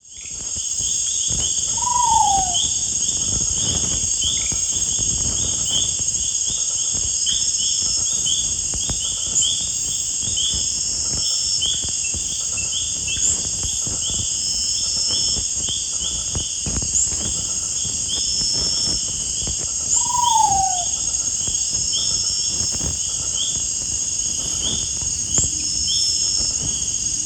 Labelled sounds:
Choco Screech Owl (Megascops centralis)
- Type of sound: call
- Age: adult
- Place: Pipeline Road, Soberania National Park, Panama
- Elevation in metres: 70
- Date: 2022-05-01 20:03